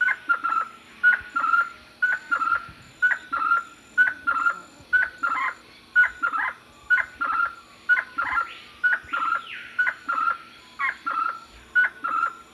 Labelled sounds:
Chestnut-headed Crake (Rufirallus castaneiceps)